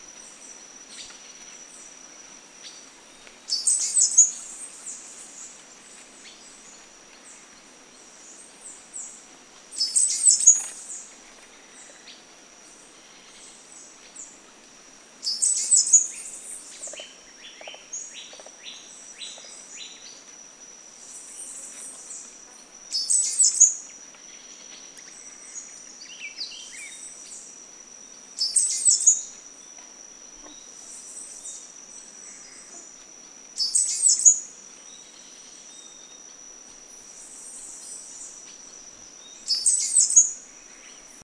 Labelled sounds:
Sooty Grassquit (Asemospiza fuliginosa)
- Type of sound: canto